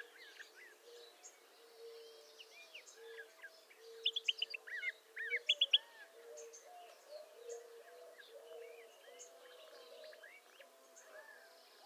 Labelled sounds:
Curve-billed Thrasher (Toxostoma curvirostre)